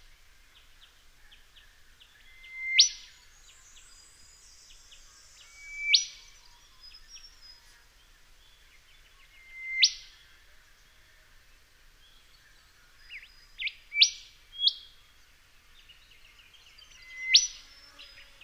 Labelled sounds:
Rufous Whistler (Pachycephala rufiventris)
- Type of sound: song